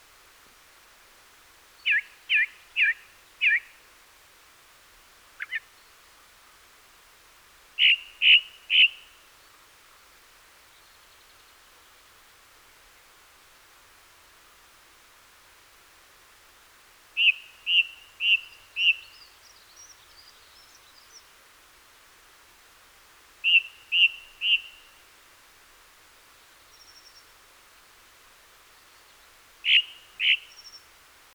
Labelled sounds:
Ring Ouzel (Turdus torquatus)
- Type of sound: song